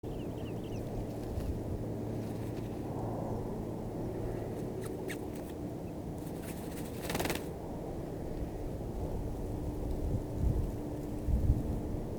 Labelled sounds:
Ruff (Calidris pugnax)
- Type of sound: flight call
- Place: Noyabrsk, Gorod Noyabr'sk, Yamalo-Nenets Autonomous Okrug, Russian Federation
- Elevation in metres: 90
- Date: 2018-06-04 10:00